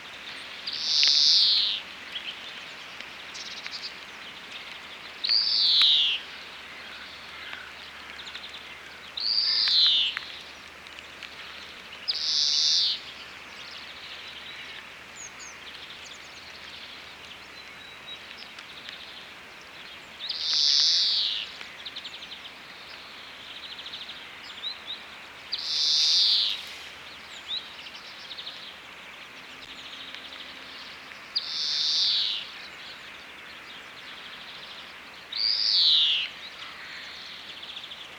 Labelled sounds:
European Greenfinch (Chloris chloris)
- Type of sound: song, rolled song
- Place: Moholt, Trondheim, Trøndelag, Norway
- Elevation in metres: 40
- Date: 2024-03-15 10:30